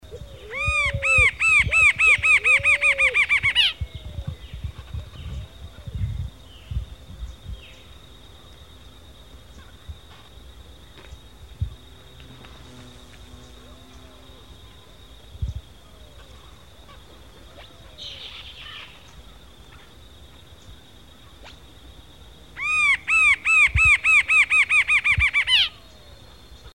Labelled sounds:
Rufous-winged Antshrike (Thamnophilus torquatus)
- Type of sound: song
- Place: Catalão, Goiás State, Brazil
- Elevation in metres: 800
- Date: 2005-07-07 10:00